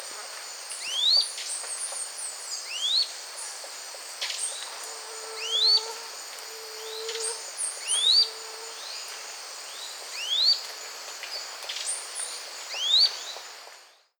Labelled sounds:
Blue-crowned Manakin (Lepidothrix coronata)
- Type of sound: call
- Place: Reserva Natural Palmarí, Rio Javarí, AM, Brazil
- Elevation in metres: 80
- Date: 2018-09-25 08:30